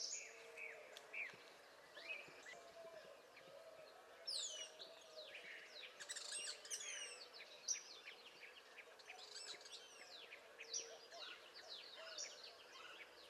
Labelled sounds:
Rose-throated Becard (Pachyramphus aglaiae)
- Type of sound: call